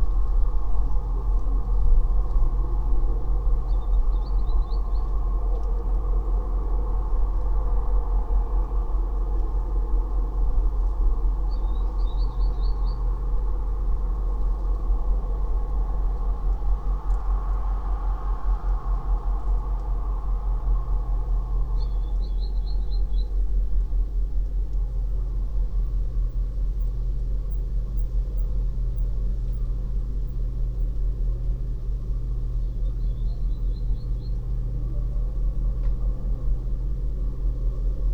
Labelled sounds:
Green Sandpiper (Tringa ochropus)
- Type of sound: call, flight call
- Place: Rosslare Harbour, Wexford, County Wexford, Ireland
- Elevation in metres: 20
- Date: 2023-09-12 00:30